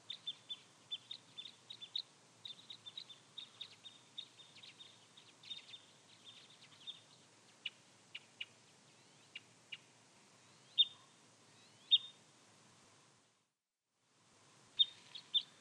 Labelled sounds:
Parrot Crossbill (Loxia pytyopsittacus)